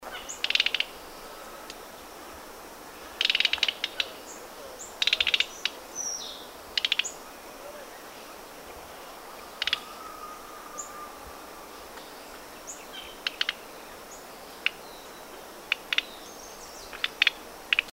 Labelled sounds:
Golden Bush Robin (Tarsiger chrysaeus)
- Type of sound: call
- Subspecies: chrysaeus
- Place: Narphung, Trashigang, Bhutan
- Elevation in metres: 2100
- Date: 2012-11-21 08:00
- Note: A pair seen, though briefly many times, in roadside vegetation on upper and lower bank moving back and forth